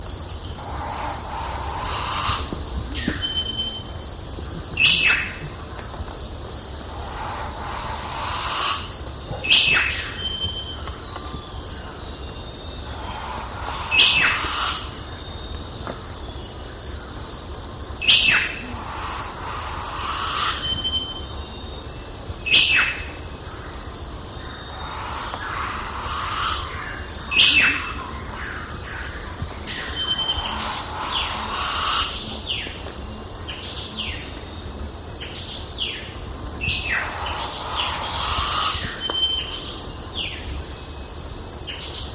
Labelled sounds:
Tan-capped Catbird (Ailuroedus geislerorum)
- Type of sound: song
- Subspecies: geislerorum
- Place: Waropen Atas, Papua, Indonesia
- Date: 2007-05-08 05:50